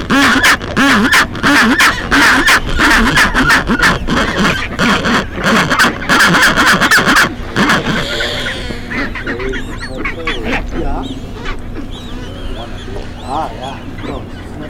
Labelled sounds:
Chinstrap Penguin (Pygoscelis antarcticus)